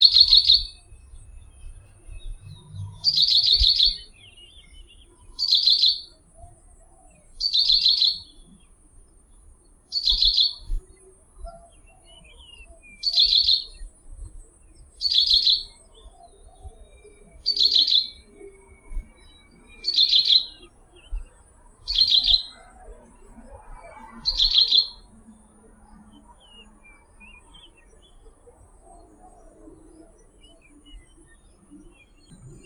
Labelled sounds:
Yellow-bellied Prinia (Prinia flaviventris)
- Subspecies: latrunculus
- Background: Zebra Dove (Geopelia striata)
- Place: Typical neighbourhood garden of Kuching, Sarawak, Malaysia
- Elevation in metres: 10
- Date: 2012-09-21
- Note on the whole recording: The call started with series of high-pitch shrieks then followed by more normal and commonly heard call of Yellow-bellied Prinia